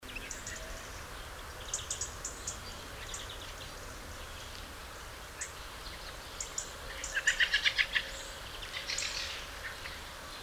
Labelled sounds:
European Robin (Erithacus rubecula)
- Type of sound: call
- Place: Warszawa (near Warsaw), Warszawa, Mazowieckie, Poland
- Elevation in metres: 80
- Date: 2012-11-27 14:00
- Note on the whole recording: two birds, one with black legs - subspecies unnown